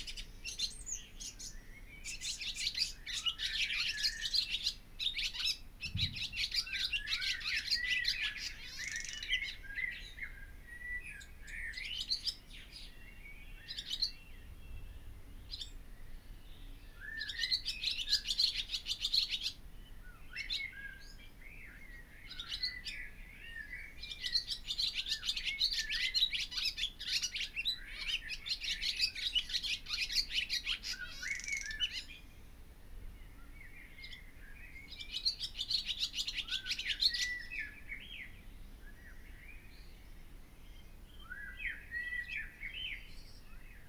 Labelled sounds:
Barn Swallow (Hirundo rustica)
- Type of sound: song